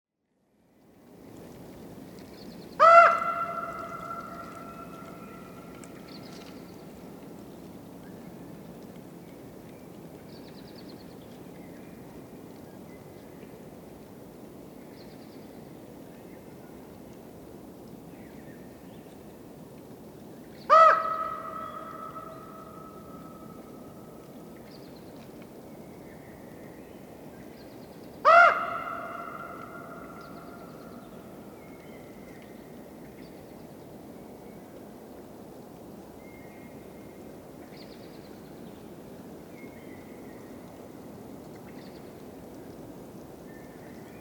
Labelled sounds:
Northern Raven (Corvus corax)
- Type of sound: begging call, call, flight call
- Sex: female, male
- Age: adult
- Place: Gmina Augustów (near Augustów), Augustów County, Podlaskie Voivodeship, Poland
- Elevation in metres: 120
- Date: 2023-12-15 18:00
- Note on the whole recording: Female begging for food from the nest, male in the background